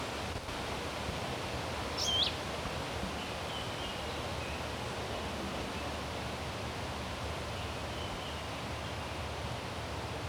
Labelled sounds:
Blue-headed Vireo (Vireo solitarius)
- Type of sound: call, song
- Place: 4 (near Shreveport), Caddo Parish, Louisiana. Stoner woods near parking lot., United States
- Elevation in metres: 50
- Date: 2013-05-05 08:40
- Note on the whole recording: Call at 0:13. Spring migrant/ winter holdover. Background noise, wind at end